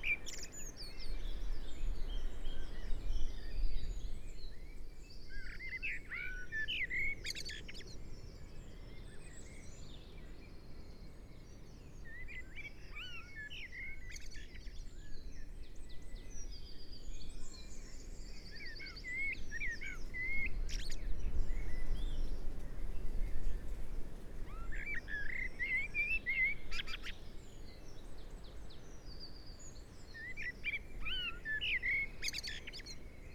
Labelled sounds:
Common Blackbird (Turdus merula)
- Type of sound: song